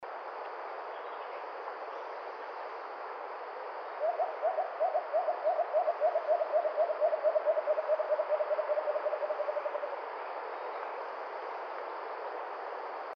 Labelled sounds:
White-eared Brown Dove (Phapitreron leucotis)
- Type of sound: song
- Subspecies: nigrorum
- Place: Nug-As Forest, Alcoy, Cebu, Central Visayas, Philippines
- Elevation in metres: 750
- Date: 2020-03-03 11:54